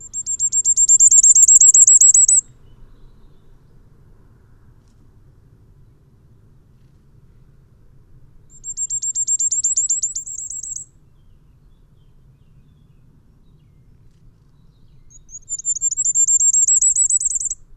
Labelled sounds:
Common Firecrest (Regulus ignicapilla)
- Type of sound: song